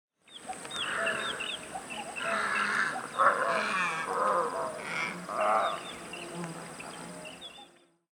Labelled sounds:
White-necked Heron (Ardea pacifica)
- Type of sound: call
- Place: Chong Swamp, Oyala-Thumutang NP, Queensland, Australia
- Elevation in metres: 70
- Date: 2018-08-31 17:00